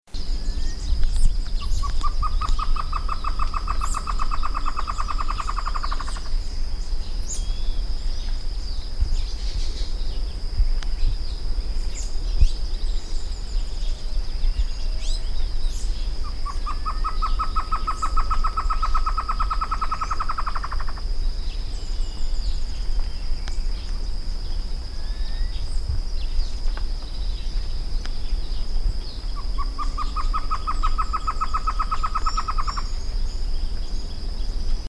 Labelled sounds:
Great Antshrike (Taraba major)
- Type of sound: song
- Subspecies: transandeanus
- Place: Milpe, Pichincha, Ecuador
- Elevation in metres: 1100
- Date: 2003-03-27 7:00